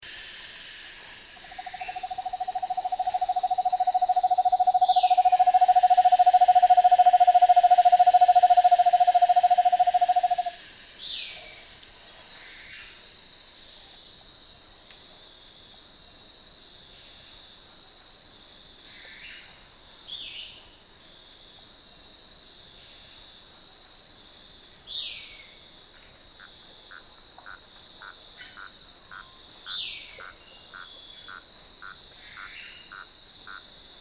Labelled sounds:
Foothill Screech Owl (Megascops roraimae)
- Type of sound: song
- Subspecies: napensis
- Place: Rio Bigal Biological Reserve, Orellana, Ecuador
- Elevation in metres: 950
- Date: 2013-01-11 09:20
- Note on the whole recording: natural vocalization; song in the daytime from an unseen bird perched high in tall primary foothill forest with a dense understory